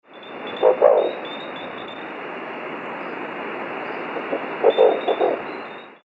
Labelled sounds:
Rusty-barred Owl (Strix hylophila)
- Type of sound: song
- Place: Muxfeldt, Alto Parana, Paraguay
- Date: 2001-10-26